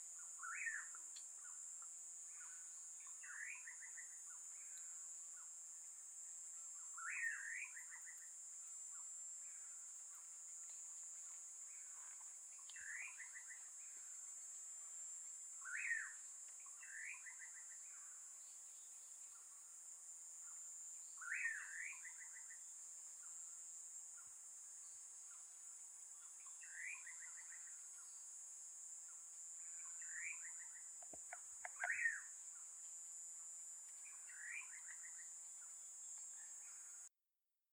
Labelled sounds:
Pauraque (Nyctidromus albicollis)
- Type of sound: song
- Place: Santa Teresa, Poconé, Mato Grosso, Brazil
- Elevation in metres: 110
- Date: 2019-10-03 19:30